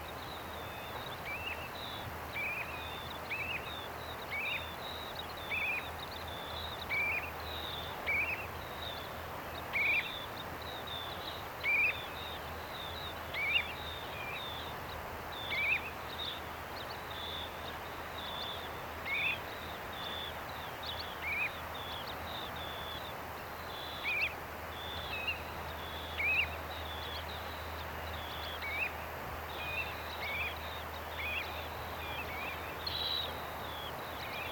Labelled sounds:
Sanderling (Calidris alba)
- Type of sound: call, flight call, nocturnal flight call
- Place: Ouessant, Finistère, Bretagne, France
- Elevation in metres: 30
- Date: 2020-08-16 01:00